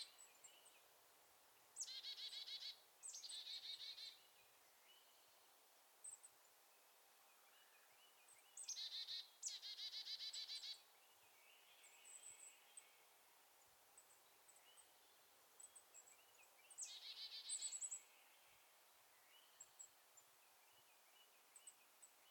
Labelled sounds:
Carolina Chickadee (Poecile carolinensis)
- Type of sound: call